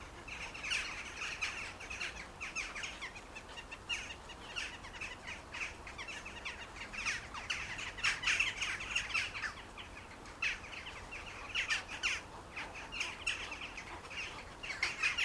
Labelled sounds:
Western Jackdaw (Coloeus monedula)
- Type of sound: call